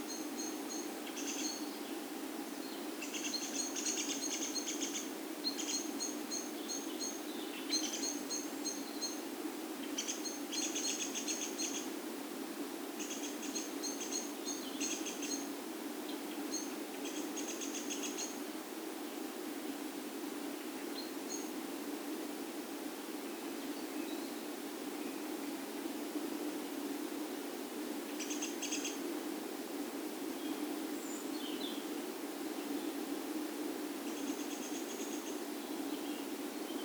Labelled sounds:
Song Thrush (Turdus philomelos)